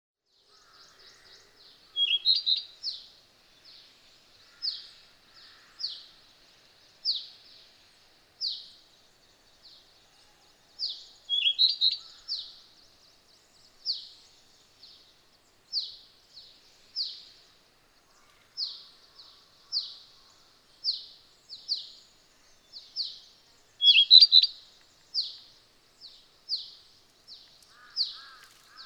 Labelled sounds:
Rusty-tailed Flycatcher (Ficedula ruficauda)
- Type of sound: song
- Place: Yusmarg, Jammu and Kashmir, India
- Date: 2019-06-26 6:05